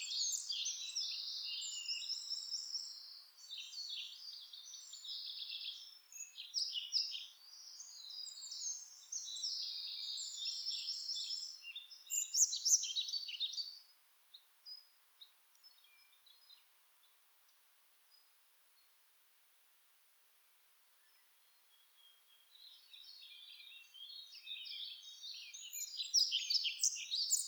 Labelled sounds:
European Pied Flycatcher (Ficedula hypoleuca)
- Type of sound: song